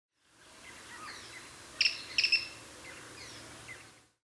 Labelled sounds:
Pearly-vented Tody-Tyrant (Hemitriccus margaritaceiventer)